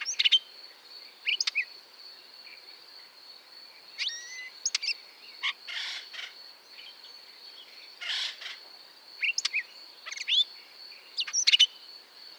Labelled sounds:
Hooded Oriole (Icterus cucullatus)
- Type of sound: dawn song